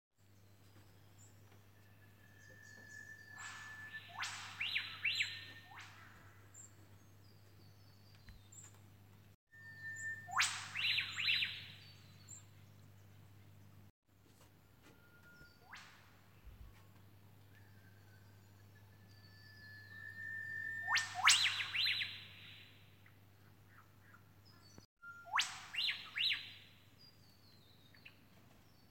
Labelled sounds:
Eastern Whipbird (Psophodes olivaceus)
- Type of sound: call, , call and response
- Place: Telegraph Point, Port Macquarie-Hastings Council, New South Wales, Australia
- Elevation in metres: 50
- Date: 2018-03-02 07:53